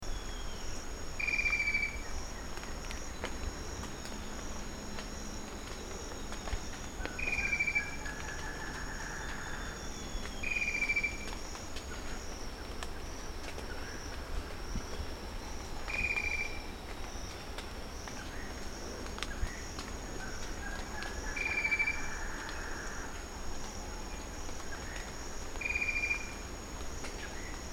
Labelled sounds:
Zimmer's Tody-Tyrant (Hemitriccus minimus)
- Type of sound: song
- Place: Chupinguaia, Rondônia, Brazil
- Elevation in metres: 340
- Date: 2014-03-18 09:30